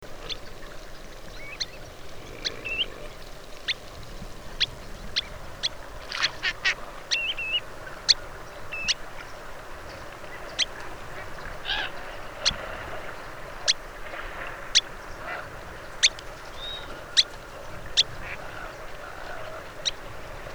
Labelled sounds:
Sanderling (Calidris alba)
- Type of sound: flight call
- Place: Riguldi / Rickul, Lääne maakond, Estonia
- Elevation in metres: 0
- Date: 2020-08-31 07:20